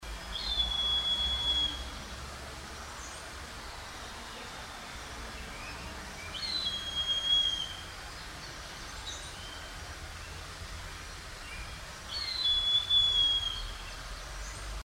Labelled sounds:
Grey Hawk (Buteo plagiatus)
- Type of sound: call
- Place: Heredia, Heredia, Heredia Province, Costa Rica
- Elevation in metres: 1200
- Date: 2014-05-29 16:30